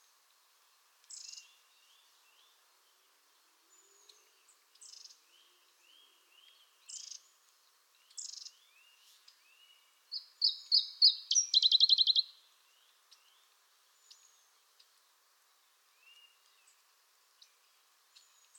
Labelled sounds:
Iberian Chiffchaff (Phylloscopus ibericus)
- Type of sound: song